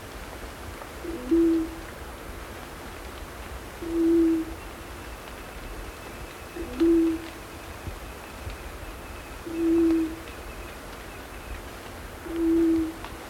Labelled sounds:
White-throated Quail-Dove (Zentrygon frenata)
- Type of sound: song